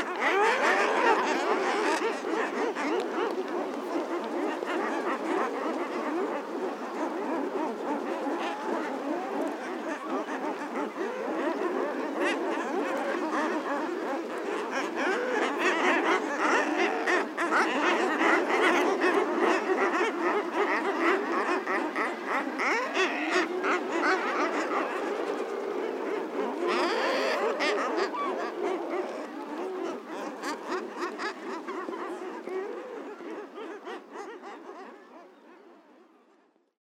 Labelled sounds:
Common Murre (Uria aalge)
- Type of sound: call